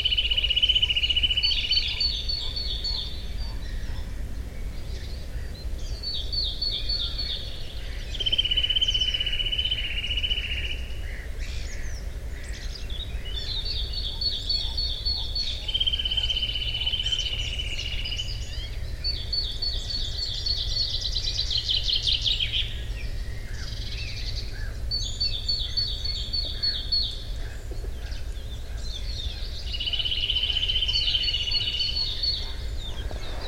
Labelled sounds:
Little Grebe (Tachybaptus ruficollis)
- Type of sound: song
- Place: Händelöp, Västervik, Sweden
- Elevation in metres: 5
- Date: 2018-04-19 11:00